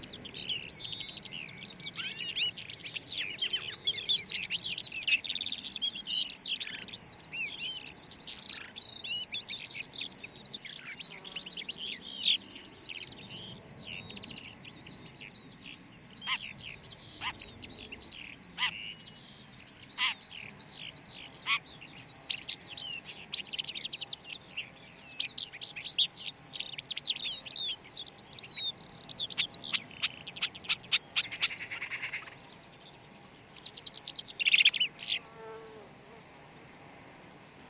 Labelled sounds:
Red-backed Shrike (Lanius collurio)
- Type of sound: mimicry/imitation, song
- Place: Trögden, Uppsala län, Sweden
- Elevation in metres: 10
- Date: 2017-05-19 08:00
- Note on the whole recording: Red-backed shrike mimicking a Marsh warbler mimicking a Red-backed shrike? No, this is not a misprint, I do indeed think this is the case. I believe the Red-backed shrike is mimicking a Marsh warbler (Acrocephalus palustris) at 20:19.8, 13:19.2 and 36:37.3. I interpret the Marsh warbler being mimicked, to mimic one of the calls of the Red-backed shrike at 13:28.808, 13:31.993, 13:26.362 and 20:37.164. A selection of these four brief instances of proposed mimicries have also been uploaded as XC389580. The call is the type heard for example in XC281704 and XC120486. Could this really be correct?? The Red-backed shrike also mimics Fieldfare (Turdus pilaris) 20:57.6, 10:54.7, 33:06.7, Blue Tit (Parus caeruleus) 32:53.7, Chaffinch (Fringilla coelebs) 11:16.8, 27:27.6, 15:39.4, 07:51.7, 05:14.4, 15:28.1, 00:33.0, Redpoll (Acanthis flammea) 18:02.3, 02:46.2, 07:27.2, 23:38.3, 32:40.1, Greenfinch (Carduelis chloris) 04:07.0, 33:43.4, Yellowhammer (Emberiza citrinella) 26:49.6, 29:53.1, 32:54.6, 10:39.9, Linnet (Carduelis cannabina) 21:27.1, 37:02.8, 09:52.5, 03:51.4, 21:15.2, Crossbill (Loxia Sp.) 07:41.8, 18:32.6, Dunnock (Prunella modularis) 15:02.6, 34:50.6, 02:41.2, Blackbird (Turdus merula) 32:01.4, 24:59.4, 04:28.3, 01:38.1, 01:27.7, 01:50.1, 10:58.7, 01:55.4, 04:55.5, Thrush Nightingale (Luscinia luscinia) 29:10.5, 35:21.5, 10:12.8, Nuthatch (Sitta europaea) 27:23.9, 19:53.1, Robin (Erithacus rubecula) 27:51.6, 01:04.0, 08:32.4, 19:42.9, Redwing (Turdus iliacus) 10:44.5, 20:46.8, 29:59.7, 32:59.2, 26:57.9, Green sandpiper (Tringa ochropus) 19:35.0, 00:54.6, 08:26.2, 30:39.2, 14:40.5, Black woodpecker (Dryocopus martius) 18:39.5, 35:17.8, 07:49.0, 18:30.2, Great Spotted Woodpecker (Dendrocopus major) 02:36.8, 15:06.5, 34:53.8, 34:44.7, Wheatear (Oenanthe oenanthe ) 14:23.6, 03:00.3, 00:42.0, 30:29.3, 19:27.1, 19:13.1, Great Tit (Parus major) 34:57.6, 15:09.4, 02:13.7, 22:01.8, Song Thrush (Turdus philomelos) 12:03.5, 37:16.6, 03:14.0, 30:46.2, 28:09.0, Crested tit (Lophophanes cristatus) 02:29.1, 14:57.6, 34:46.0, Tree Pipit (Anthus trivialis) 00:21.9, Skylark (Alauda arvensis) 00:00.0, 30:08.7 I'm not sure if these species are being mimicked too, so support for these suggested identifications or alternate proposals would be appreciated: Garden warbler? (Sylvia borin?) 18:45.6, 16:12.8, Common Whitethroat? (Sylvia communis?) 07:09.4, 33:11.7, 20:05.1, 06:53.2, 26:01.2, 13:13.7, 06:07.8, 25:59.2, Meadow pipit? (Anthus pratensis?) 16:07.7, Blue Tit? (Parus caeruleus?) 19:55.7, Yellowhammer? (Emberiza citrinella?) 20:41.4, Goldfinch/Yellowhammer? (Carduelis carduelis / Emberiza citrinella?) 04:23.1, Wheatear? (Oenanthe oenanthe?) 08:12.4, Skylark? (Alauda arvensis?) 26:08.3, Crane? (Grus grus?) 14:55.4, Tree Pipit? (Anthus trivialis?) 11:35.9, 15:54.3, Jay/Magpie? (Garrulus glandarius / Pica pica?) 25:54.5 The following cases of mimicry I haven't been able to identify at all, so any suggestions would be most appreciated. Although these most likely represent mimicry of European birds, XC386987 seems to indicate that the Red-backed shrike is also capable of mimicking African birds from its wintering range, so that possibility cannot be excluded here. Unidentified1 30:22.6, Unidentified2 33:57.4, Unidentified3 34:55.6, Unidentified4 35:55.4, Unidentified5 11:45.2, Unidentified6 22:56.2, Unidentified7 23:25.6, Unidentified8 12:45.4, Unidentified9 24:39.3, Unidentified10 23:17.4, Unidentified11 21:02.5, Unidentified12 21:10.7, Unidentified13 00:28.3, Unidentified14 11:40.5, Unidentified15 13:07.1, Unidentified16 23:47.9, Unidentified17 29:50.2, Unidentified18 24:00.2, Unidentified19 15:58.3, Unidentified20 19:51.8 While the Red-backed shrike is singing throughout most of the recording, it does instead call at 17:58.9, 02:07.4, 00:16.0, 07:39.9 and 22:33.6. Of these calls, the ones heard at 17:58.9 is the type of call I propose the Marsh warbler being mimicked mimics. SNR≤48dB